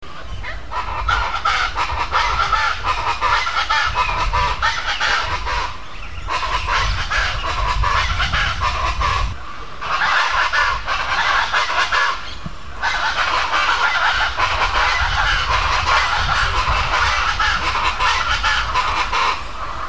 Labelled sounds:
Chaco Chachalaca (Ortalis canicollis)
- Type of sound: song
- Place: Pantanal do Miranda - MS, Brazil
- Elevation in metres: 100
- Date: 2010-05-18 9:52